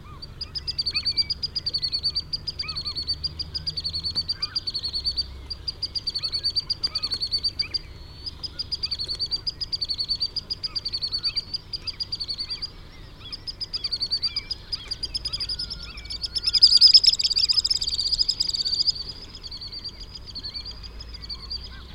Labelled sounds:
Common Sandpiper (Actitis hypoleucos)